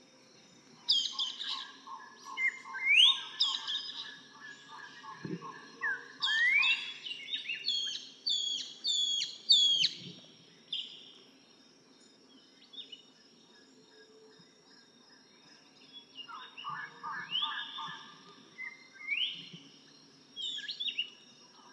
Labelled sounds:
Cinnamon-bellied Saltator (Saltator grandis)